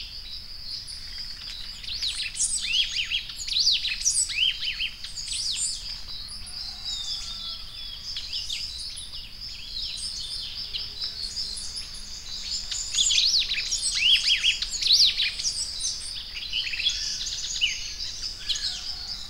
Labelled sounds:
Grey-headed Tanager (Eucometis penicillata)
- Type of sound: song
- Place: Casa Maria, Carabobo, Venezuela
- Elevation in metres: 700
- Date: 2003-07-26 06:00
- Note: ID certainty 100%. (Archiv. tape 172 side A track 45 seq. A)